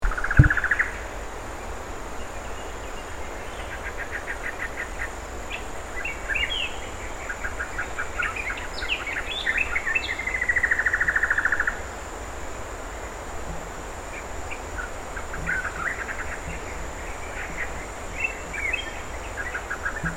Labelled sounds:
Western Nicator (Nicator chloris)
- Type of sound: song
- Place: Lobeke National Park, Headquarters, Mambele, Cameroon
- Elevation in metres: 550
- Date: 2019-03-15 10:30
- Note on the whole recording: Same male as XC492879, final cut and longer and better quality